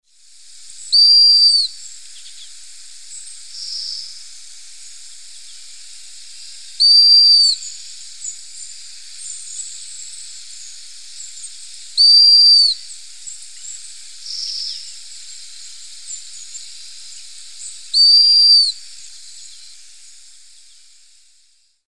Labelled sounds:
Patagonian Tyrant (Colorhamphus parvirostris)
- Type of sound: song
- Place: PN Lago Puelo, Chubut, Argentina